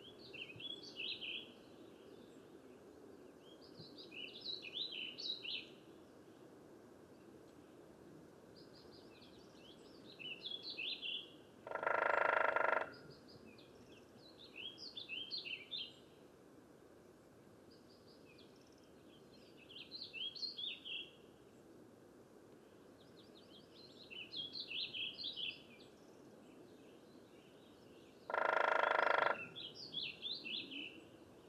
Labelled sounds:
Hairy Woodpecker (Leuconotopicus villosus)
- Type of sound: drumming